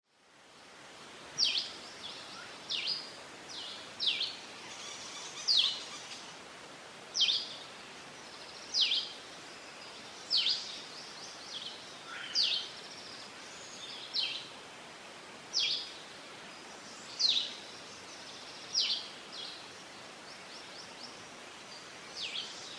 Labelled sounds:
Chivi Vireo (Vireo chivi)
- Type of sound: song
- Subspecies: griseobarbatus
- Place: Reserva Natural La Ceiba (Zapotillo - Loja) Balsa Real, Ecuador
- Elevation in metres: 360
- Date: 2015-03-01 09:30